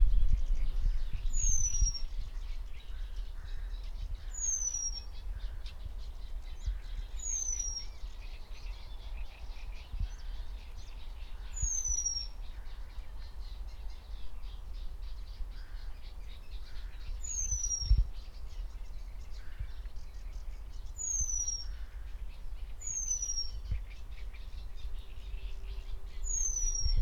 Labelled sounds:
Eurasian Penduline Tit (Remiz pendulinus)
- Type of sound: call
- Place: Őzetanyai halastavak, Székely, Szabolcs-Szatmár-Bereg, Hungary
- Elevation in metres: 100
- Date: 2015-07-01 09:06
- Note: It was near the bird's nest. ::: Technical details: only a ZOOM H1 V2